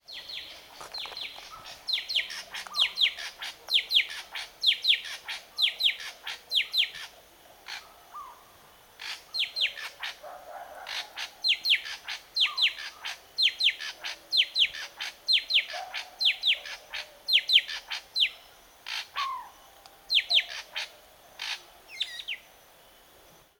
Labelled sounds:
Greater Racket-tailed Drongo (Dicrurus paradiseus)
- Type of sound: call
- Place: Ernakulam, Kerala, India
- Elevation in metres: 110
- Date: 2018-01-03 18:30